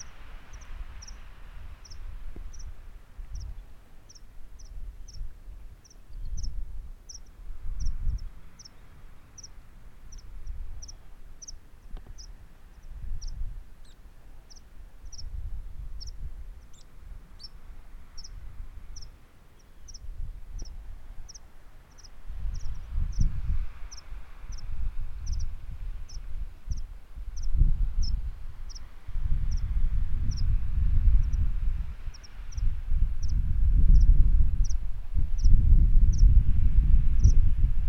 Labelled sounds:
Meadow Pipit (Anthus pratensis)
- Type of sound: alarm call